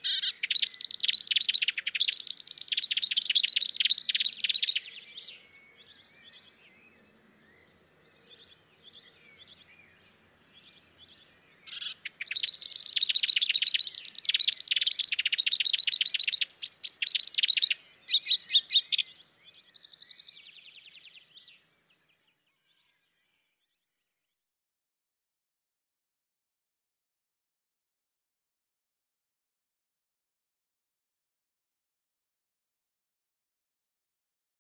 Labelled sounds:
Melodious Warbler (Hippolais polyglotta)
- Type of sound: song